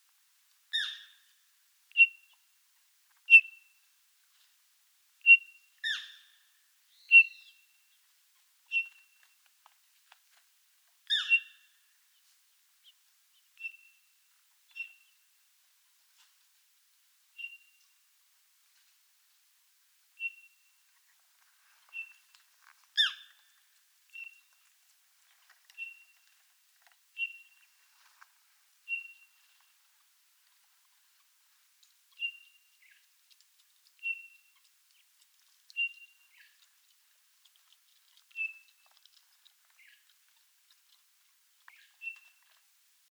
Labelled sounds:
Townsend's Solitaire (Myadestes townsendi)
- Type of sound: call